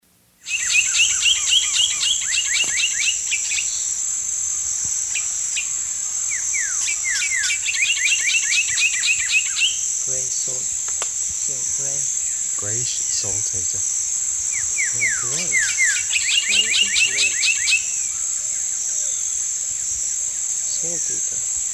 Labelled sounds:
Blue-grey Saltator (Saltator coerulescens)
- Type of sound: song, alternate song
- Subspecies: azarae
- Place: Orellana: river island at Añangu, Ecuador
- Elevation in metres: 220
- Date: 1994-12-30